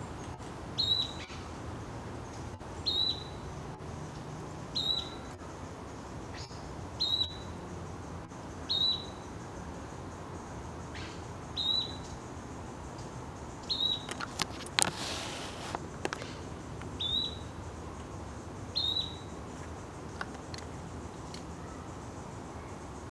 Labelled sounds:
Yellow-bellied Flycatcher (Empidonax flaviventris)
- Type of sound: song